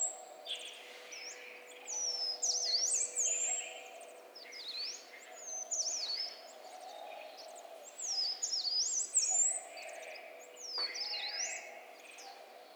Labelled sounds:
Yellow-browed Warbler (Phylloscopus inornatus)